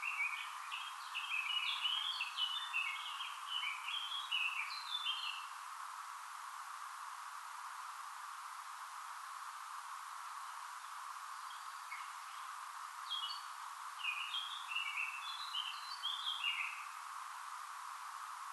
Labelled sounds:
Eurasian Blackcap (Sylvia atricapilla)
- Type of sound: song